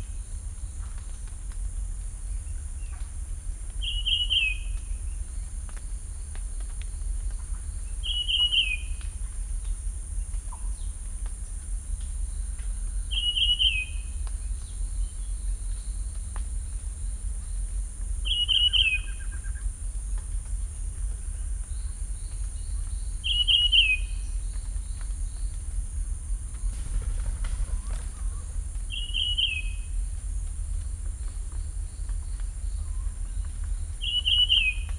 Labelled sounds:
White-breasted Wood Wren (Henicorhina leucosticta)
- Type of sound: song